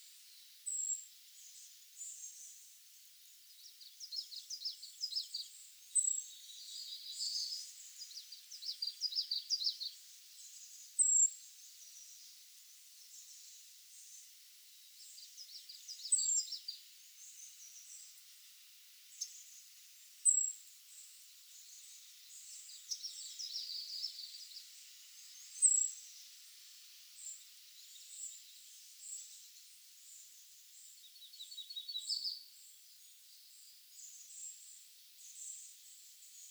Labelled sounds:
Brown Creeper (Certhia americana)
- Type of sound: call